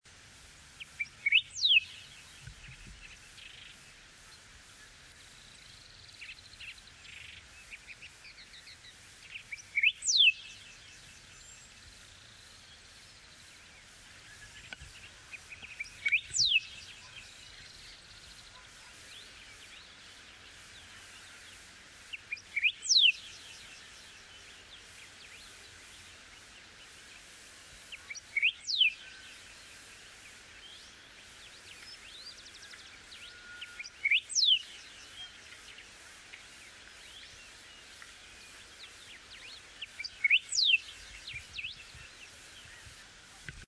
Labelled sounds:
Golden-billed Saltator (Saltator aurantiirostris)
- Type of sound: song
- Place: Middle Cerro Tunari, Cochabamba dept., Bolivia
- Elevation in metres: 3400
- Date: 2004-10-20 10:00